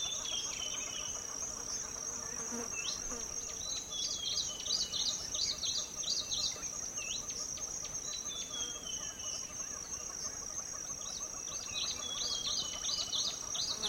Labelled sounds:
Long-billed Crombec (Sylvietta rufescens)
- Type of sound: song